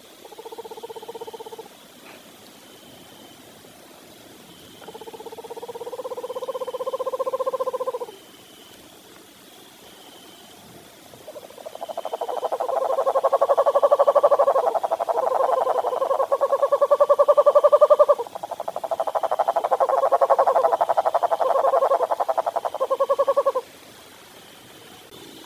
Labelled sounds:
Long-tufted Screech Owl (Megascops sanctaecatarinae)
- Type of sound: song